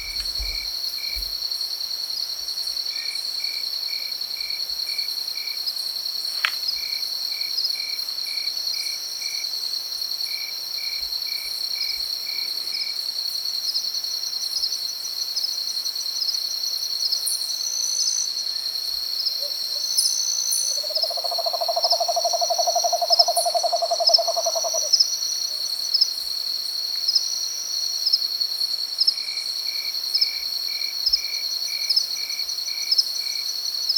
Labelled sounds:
Long-tufted Screech Owl (Megascops sanctaecatarinae)
- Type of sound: song